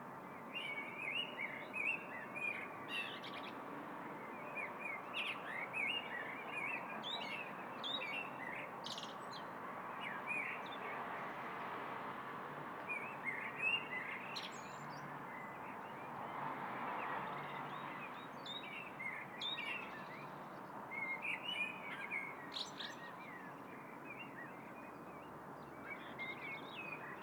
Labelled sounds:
Common Blackbird (Turdus merula)
- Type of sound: song